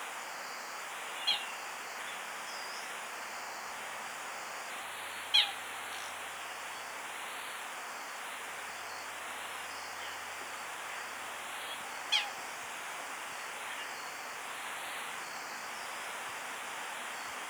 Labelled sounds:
Kinglet Manakin (Machaeropterus regulus)
- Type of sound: song
- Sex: male
- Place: Rio dos Frades, Trancoso, Bahia, Brazil
- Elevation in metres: 50
- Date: 1997-09-19 8:15
- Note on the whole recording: DCB 180-4